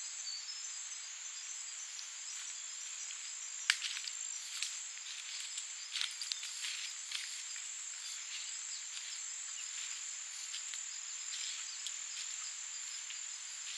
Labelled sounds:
Grey Fantail (Rhipidura albiscapa)
- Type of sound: song